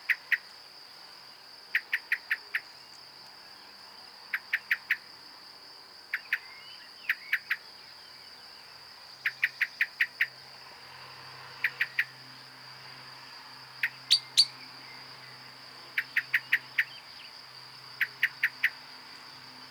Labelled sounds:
Common Blackbird (Turdus merula)
- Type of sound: alarm call